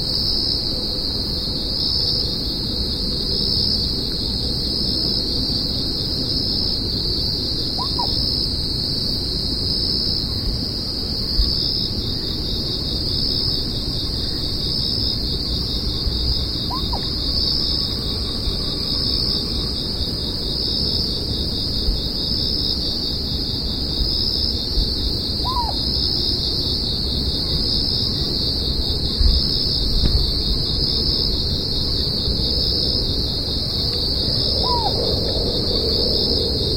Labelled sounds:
Collared Scops Owl (Otus lettia)